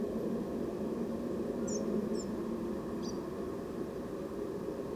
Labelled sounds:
European Pied Flycatcher (Ficedula hypoleuca)
- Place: Leno, Provincia di Brescia, Lombardia, Italy
- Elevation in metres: 70
- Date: 2022-09-12 02:00